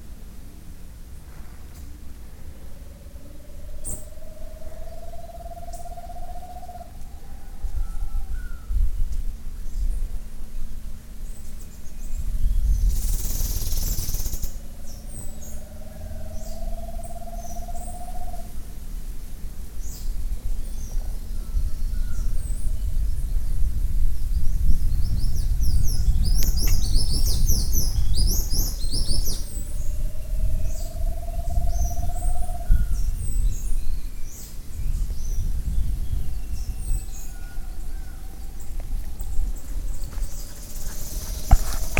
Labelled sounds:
Undulated Antpitta (Grallaria squamigera)
- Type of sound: song